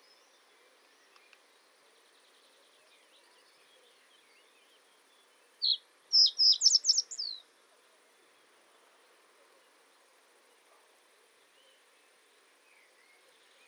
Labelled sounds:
Common Reed Bunting (Emberiza schoeniclus)
- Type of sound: song